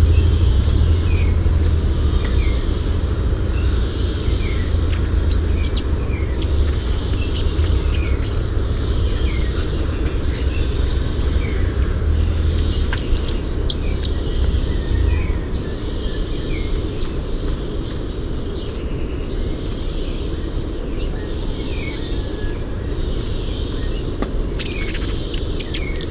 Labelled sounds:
Scaly-breasted Hummingbird (Phaeochroa cuvierii)
- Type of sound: song